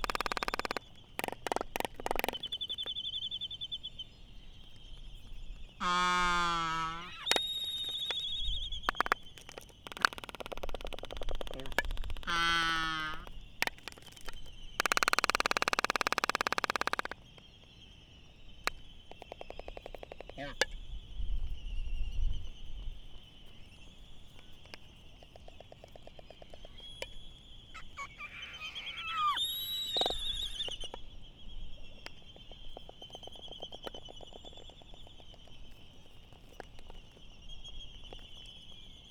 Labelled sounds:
Laysan Albatross (Phoebastria immutabilis)
- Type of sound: call